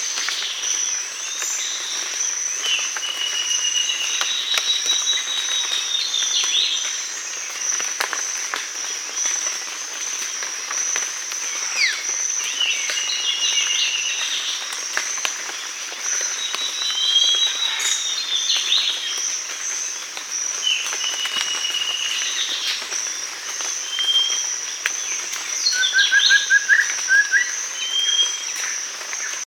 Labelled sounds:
Tawny-crowned Greenlet (Tunchiornis ochraceiceps)
- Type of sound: song